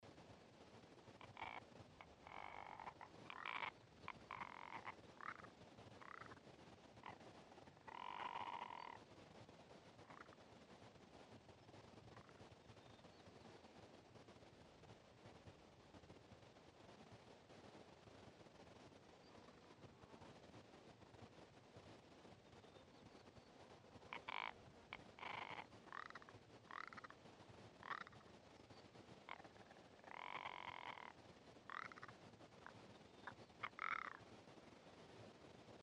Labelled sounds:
Rock Ptarmigan (Lagopus muta)
- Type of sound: call
- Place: Sushana Ridge, Alaska, United States
- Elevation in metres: 1210
- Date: 2012-06-15 06:23
- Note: Sub-alpine wet tundra habitat with intermittent rock outcroppings. A hiss reduction filter, 5th order bessel bandpass filter (from 150 to 5500 Hz), and +20 dB of amplification applied to the original recording